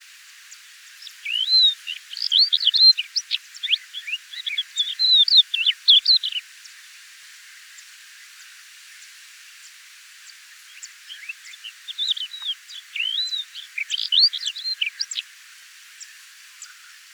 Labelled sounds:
Crested Lark (Galerida cristata)
- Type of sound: song
- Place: Osa river, Orbetello, Italy
- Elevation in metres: 0
- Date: 2010-05-10 07:00